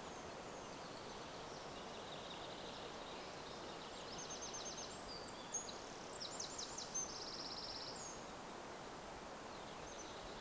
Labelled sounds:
Tree Pipit (Anthus trivialis)
- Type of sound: song